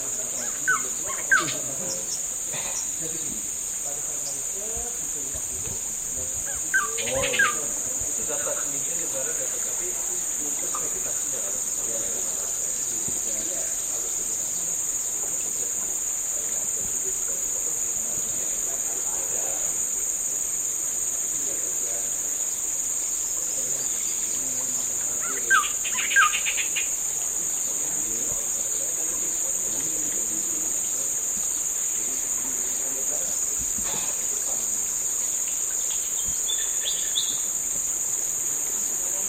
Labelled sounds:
Bold-striped Tit-Babbler (Mixornis bornensis)
- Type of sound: call, song
- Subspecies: bornensis
- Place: Taman Nasional Sebangau, Kabupaten Pulang Pisau, Kalimantan Tengah, Indonesia
- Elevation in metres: 10
- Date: 2015-04-11 12:00